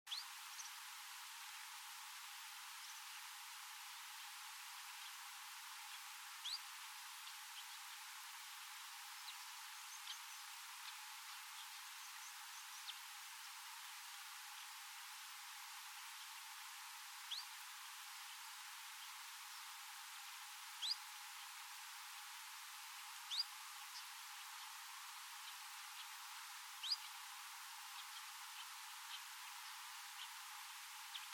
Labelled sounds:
Common Chiffchaff (Phylloscopus collybita)
- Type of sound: call
- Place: arroyo algarbe, hinojos, huelva, andalucía, Spain
- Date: 2015-11-27
- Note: El lugar es un arroyo, ahora seco, en el que hay todo un mosaico de ecosistemas. La mayor parte de la cobertura vegetal originaria ha sido eliminada pero todavía quedan algunas zonas de eneal, tarajal y bosquetes de álamos enormes. Más lejos hay manchas de cultivos, pinares, incluso algunos bosques de quercíneas